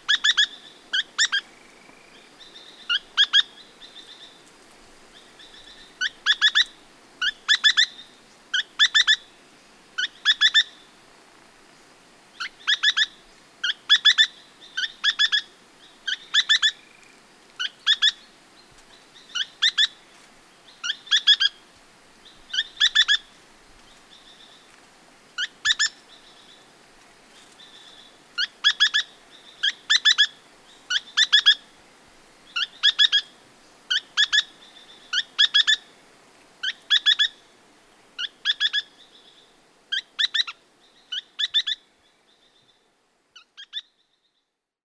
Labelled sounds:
Spix's Spinetail (Synallaxis spixi)
- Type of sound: canto